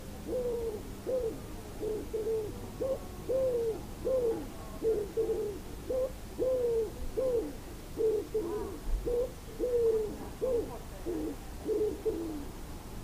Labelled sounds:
Common Wood Pigeon (Columba palumbus)
- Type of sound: call
- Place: Bourtange, Markegenotenweg (near Bourtange), Westerwolde, Groningen, Netherlands
- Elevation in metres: 0
- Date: 2022-08-02 20:43